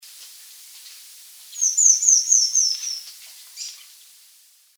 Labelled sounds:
Pin-tailed Manakin (Ilicura militaris)
- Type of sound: song
- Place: Boraceia Biological Station, SP state, Brazil
- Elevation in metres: 825
- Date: 2000-06-02 10:08